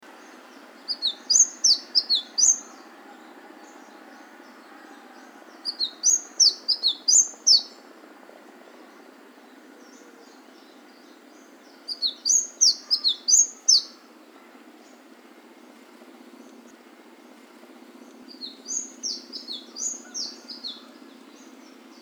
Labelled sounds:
Flame-breasted Sunbird (Cinnyris solaris)
- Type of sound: song
- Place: Flores, near Labuanbajo, Indonesia
- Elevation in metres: 10
- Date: 2012-08-16 06:45